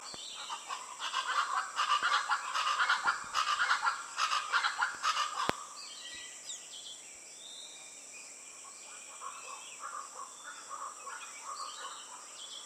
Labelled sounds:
Little Chachalaca (Ortalis motmot)
- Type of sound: song
- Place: Roura, Beauséjour, French Guiana
- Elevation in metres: 110
- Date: 2019-01-10 06:30